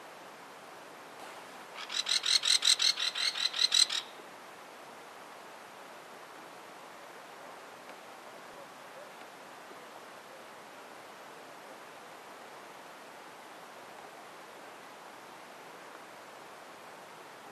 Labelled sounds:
Cardinal Woodpecker (Dendropicos fuscescens)
- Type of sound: call
- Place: Grahamstown, Western District, Eastern Cape, South Africa
- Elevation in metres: 360
- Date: 2017-06-18 10:30
- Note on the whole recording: Bird seen calling in a Euphorbia tree while foraging in mid winter